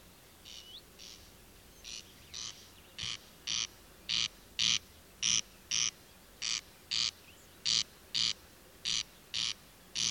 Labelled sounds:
Corn Crake (Crex crex)
- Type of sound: Song